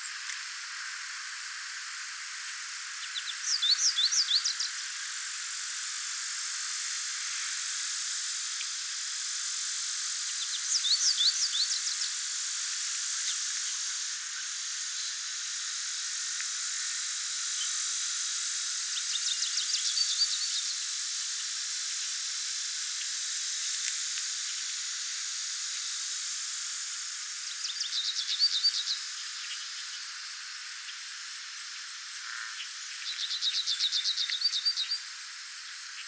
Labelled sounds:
American Goldfinch (Spinus tristis)
- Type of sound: song